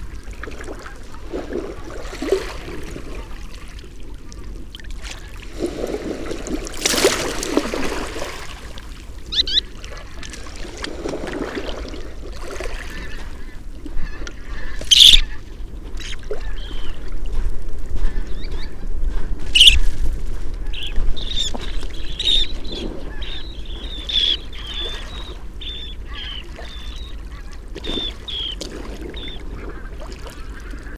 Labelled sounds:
Dunlin (Calidris alpina)
- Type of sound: call